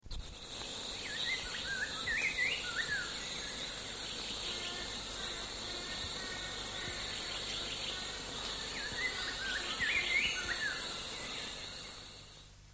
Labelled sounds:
African Hill Babbler (Sylvia abyssinica)
- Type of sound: Song
- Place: Ndundulu, Udzungwa Mts, Iringa Region, Tanzania
- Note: Fast (but not so fast as the previous uploaded) flow of song notes (small feeding party in the background and hornbill on a distance)